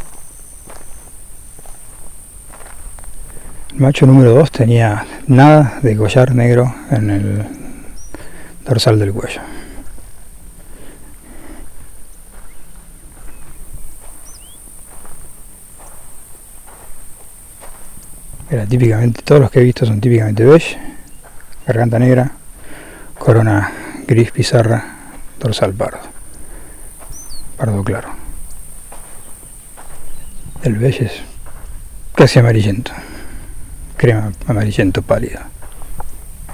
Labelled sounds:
Ibera Seedeater (Sporophila digiacomoi)
- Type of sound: call